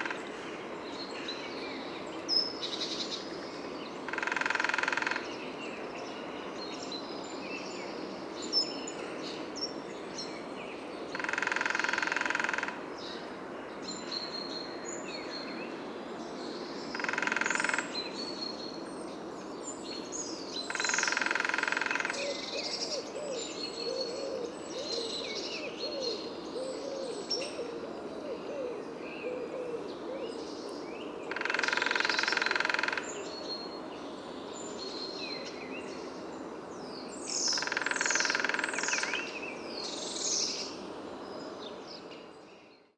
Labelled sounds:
Lesser Spotted Woodpecker (Dryobates minor)
- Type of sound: drumming